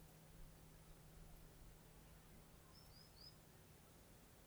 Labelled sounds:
Common Sandpiper (Actitis hypoleucos)
- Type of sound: nocturnal flight call
- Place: Great Britain (near Ulverston), Cumbria, England, United Kingdom
- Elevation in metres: 20
- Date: 2021-05-09 01:30